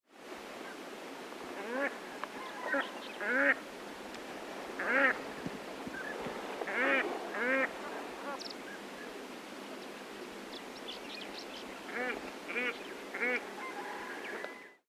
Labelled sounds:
Puna Ibis (Plegadis ridgwayi)
- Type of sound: call
- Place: Junin Lake, Junín, Peru
- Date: 2008-08-01 07:15
- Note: ID certainty 100%. (Archiv. tape 535 side A track 50 seq. A)